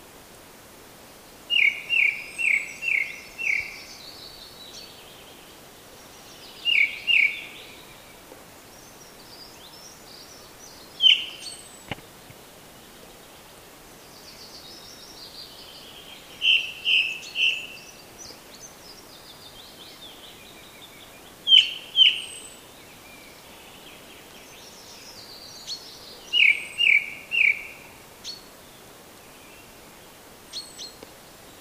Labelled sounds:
Ring Ouzel (Turdus torquatus)
- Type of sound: song
- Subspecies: alpestris
- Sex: male
- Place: Staré Město, Šumperk District, Olomouc Region, Czech Republic
- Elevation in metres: 1050
- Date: 2015-04-25 06:30